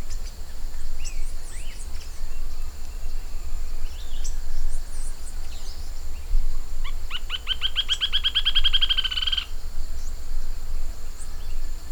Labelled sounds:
Cinereous-breasted Spinetail (Synallaxis hypospodia)
- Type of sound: song